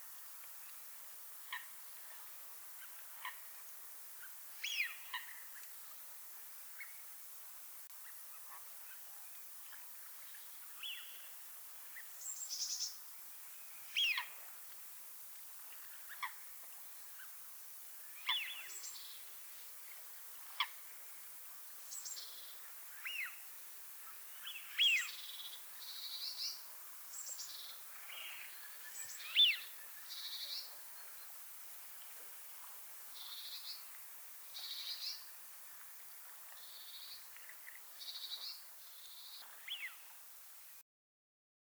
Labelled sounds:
Eurasian Wigeon (Mareca penelope)
- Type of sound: call